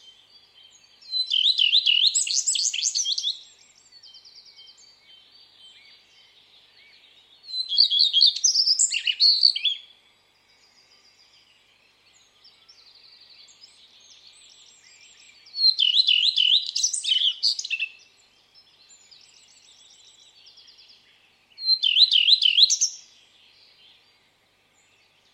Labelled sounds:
Common Redstart (Phoenicurus phoenicurus)